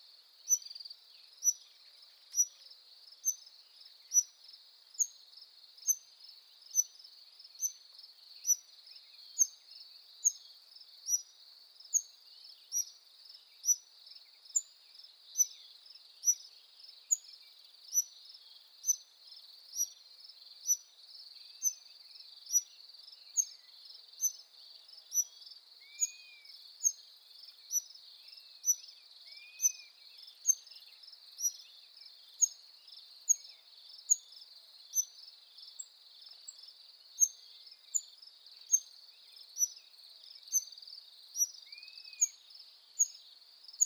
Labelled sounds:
Blue-throated Mountaingem (Lampornis clemenciae)
- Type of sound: song